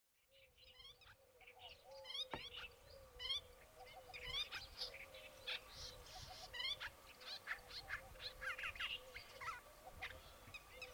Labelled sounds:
Basra Reed Warbler (Acrocephalus griseldis)
- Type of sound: song
- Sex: male
- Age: adult
- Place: Bab al Shams - desert lake, United Arab Emirates
- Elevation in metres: 60
- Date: 2020-05-29 11:30
- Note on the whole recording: Singing male low in small reedbed; invisible when singing but in small dense stand very close to water. This species is an extremely rare migrant through the UAE and this is the first one recorded singing. This recording lasts 7:29 and the bird is singing nearly continually, as it was for much of the 3 hrs I was present. High pass filter (400Hz/6db) applied to reduce wind hum. Same individual as featured in XC563141, XC563143